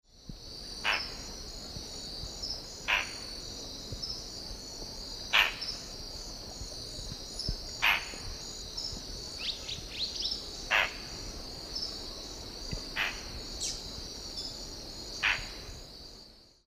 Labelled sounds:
Henna-capped Foliage-gleaner (Clibanornis rectirostris)
- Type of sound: call
- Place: Caiapônia, Goiás, Brazil
- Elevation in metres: 750
- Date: 2015-06-05 10:30